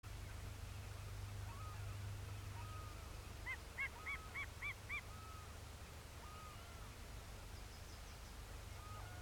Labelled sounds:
Steller's Sea Eagle (Haliaeetus pelagicus)
- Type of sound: call, song
- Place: Noglikskiy Rayon, Sakhalin Oblast, Russian Federation
- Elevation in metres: 10
- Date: 2018-07-19 08:00